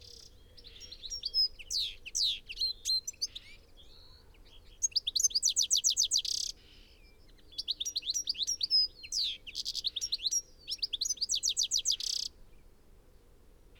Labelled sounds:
European Goldfinch (Carduelis carduelis)
- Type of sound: call, flight call, song
- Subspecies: carduelis
- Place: Ryedale District, (near Helperthorpe), North Yorkshire, England, United Kingdom
- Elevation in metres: 80
- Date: 2021-07-26 05:42